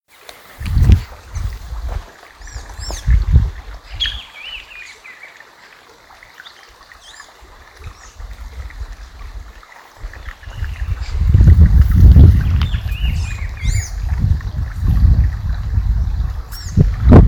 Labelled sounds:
Rufous-browed Peppershrike (Cyclarhis gujanensis)
- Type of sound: song
- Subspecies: cearensis
- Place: Sanguillin (near San Guillén), Espindola, Loja, Ecuador
- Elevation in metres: 1100
- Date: 2021-11-18 16:00